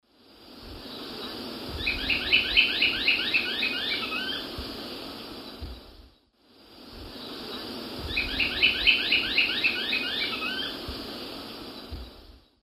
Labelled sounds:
Brown-billed Scythebill (Campylorhamphus pusillus)
- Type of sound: song
- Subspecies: pusillus
- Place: Morona-Santiago: w-slope Cord. de Cutucú, Ecuador
- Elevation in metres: 1650
- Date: 2002-08-19 10:00